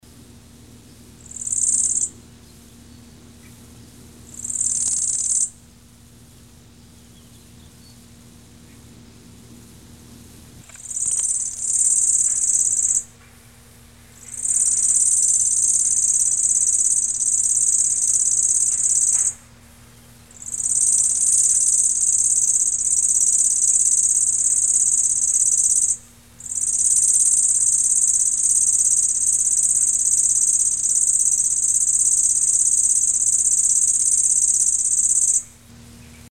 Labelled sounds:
Lanceolated Warbler (Locustella lanceolata)
- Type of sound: flight call, song
- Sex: male
- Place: Irkutsky District, Irkutsk Oblast, Russian Federation
- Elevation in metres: 440
- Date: 1992-07-10 12:30